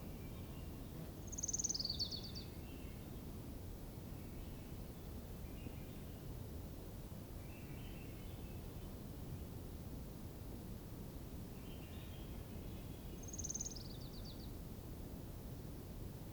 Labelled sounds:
Dark-eyed Junco (Junco hyemalis)
- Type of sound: song
- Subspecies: oreganus
- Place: Hidden Lake Trail, GNP, Flathead County, Montana, United States
- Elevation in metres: 1200
- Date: 2016-06-18 15:37